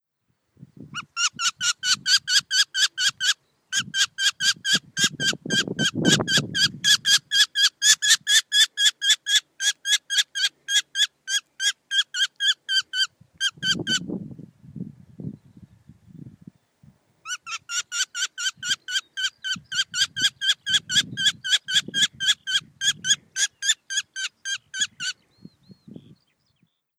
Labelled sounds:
Common Kestrel (Falco tinnunculus)
- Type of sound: alarm call, hatchling or nestling
- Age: nestling
- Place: Tuusula, Helsinki, Uusimaa, Finland
- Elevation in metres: 40
- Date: 2019-06-16 16:50
- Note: About two week old nestling calling when ringing the brood